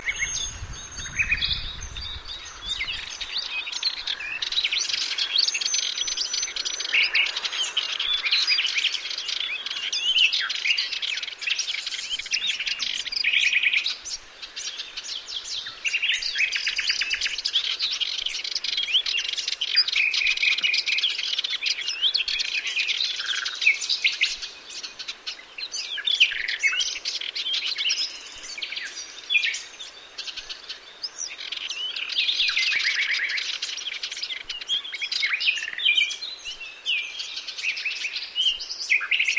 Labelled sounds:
Melodious Warbler (Hippolais polyglotta)
- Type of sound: song
- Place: Lespignan, France
- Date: 2012-05-27